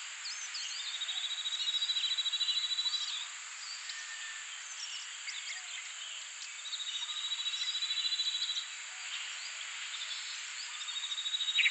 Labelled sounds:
Asian Brown Flycatcher (Muscicapa dauurica)
- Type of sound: subsong